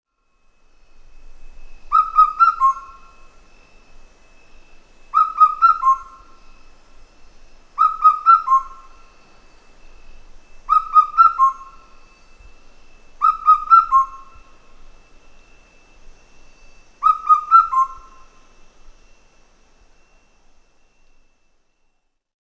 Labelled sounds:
Indian Cuckoo (Cuculus micropterus)
- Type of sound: song
- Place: Mang Den, Vietnam
- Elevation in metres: 1250